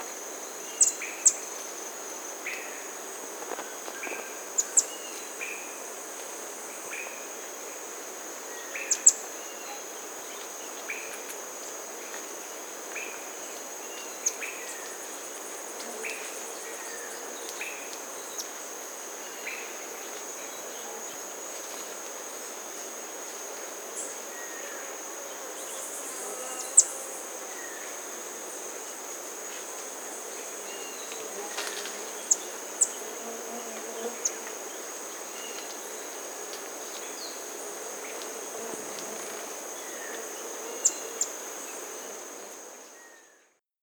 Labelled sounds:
Spotted Tanager (Ixothraupis punctata)
- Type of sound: call
- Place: Reserva Natural La Isla Escondida, Colombia
- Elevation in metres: 850
- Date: 2020-12-01 17:00